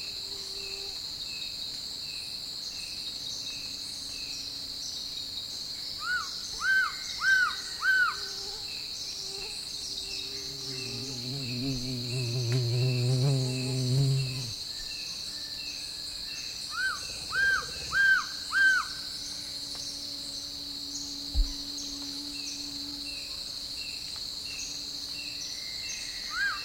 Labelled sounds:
Guianan Trogon (Trogon violaceus)